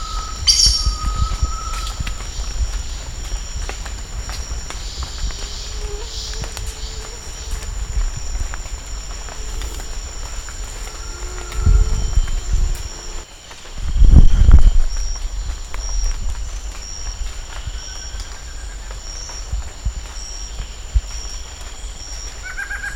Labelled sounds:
Black-crowned Antshrike (Thamnophilus atrinucha)
- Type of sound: song